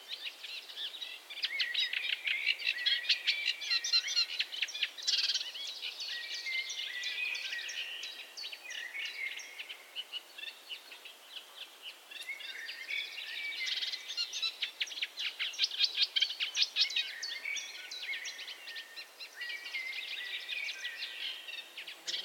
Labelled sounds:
Eurasian Reed Warbler (Acrocephalus scirpaceus)
- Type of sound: song
- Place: Noteć Forest, Greater Poland Voivodeship, Poland
- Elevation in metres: 70
- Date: 2022-06-09 07:10
- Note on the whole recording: small lake in the pine forest, 2 males